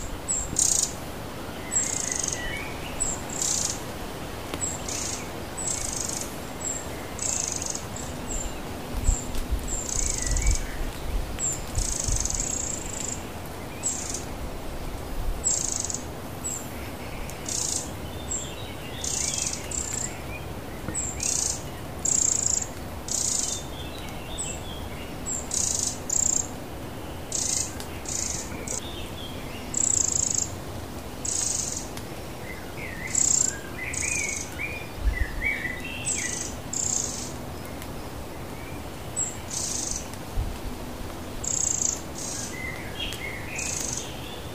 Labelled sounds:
Eurasian Wren (Troglodytes troglodytes)
- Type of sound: call
- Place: Montardon, Pyrénées-Atlantiques, Aquitaine, France
- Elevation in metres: 200
- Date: 2013-04-28 12:00
- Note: Not observed bird recorded in a thick undergrowth. Thank you for helping me